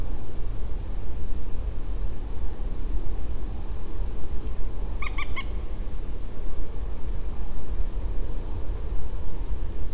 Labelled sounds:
Common Moorhen (Gallinula chloropus)
- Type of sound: call
- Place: Coddstown, Wexford, County Wexford, Ireland
- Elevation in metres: 0
- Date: 2023-11-11 01:00